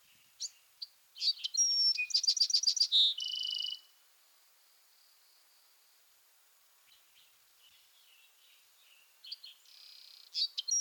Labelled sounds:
Bewick's Wren (Thryomanes bewickii)
- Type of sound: song